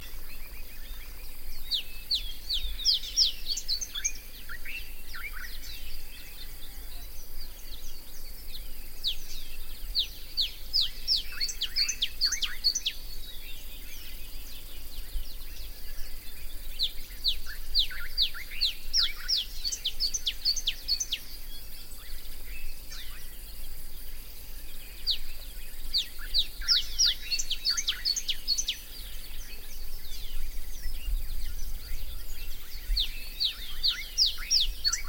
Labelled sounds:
Bronzy Sunbird (Nectarinia kilimensis)
- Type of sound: song
- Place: Kahuzi-Biega National Park, Tshivanga, Congo (Democratic Republic)
- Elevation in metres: 2100
- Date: 2012-04-20